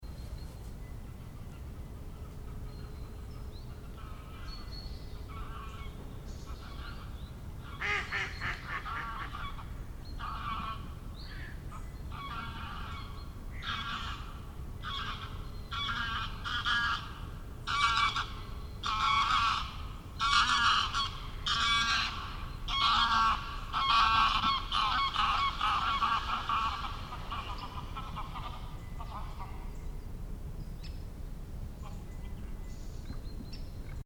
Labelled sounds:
Greylag Goose (Anser anser)
- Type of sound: call, flight call
- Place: NSG Kirchheimer Wasen, Baden-Württemberg, Germany
- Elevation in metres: 180
- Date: 2012-10-21
- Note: Calls in flight and landing